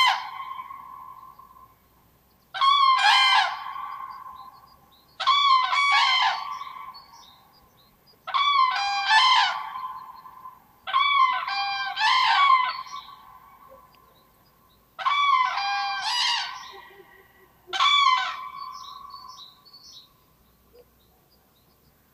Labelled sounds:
Common Crane (Grus grus)
- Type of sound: call